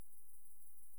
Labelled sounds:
Speckled Bush-cricket (Leptophyes punctatissima)
- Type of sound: calling song
- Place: Vaals, Vijlen, Groenenweg, Netherlands
- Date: 2017-09-01 22:00